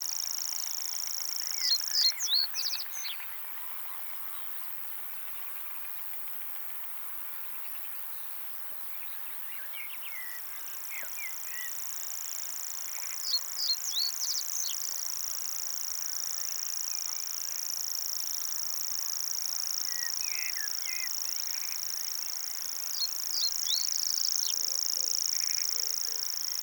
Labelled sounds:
Common Grasshopper Warbler (Locustella naevia)
- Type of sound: song
- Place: Wetteraukreis (near Echzell), Darmstadt, Hessen, Germany
- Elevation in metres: 120
- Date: 2021-06-26 09:00